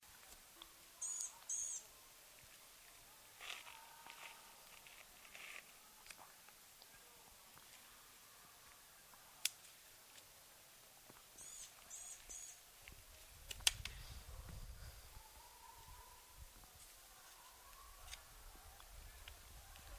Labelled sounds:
Blue-grey Gnatcatcher (Polioptila caerulea)
- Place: United States Agatha A. Durland Scout Reservation, Putnam Valley, New York, United States
- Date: 2013-04-27 14:00